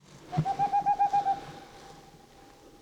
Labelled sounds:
Boreal Owl (Aegolius funereus)
- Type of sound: song
- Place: Nanchez, Jura, Bourgogne-Franche-Comté, France
- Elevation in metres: 1000
- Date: 2021-03-24 20:00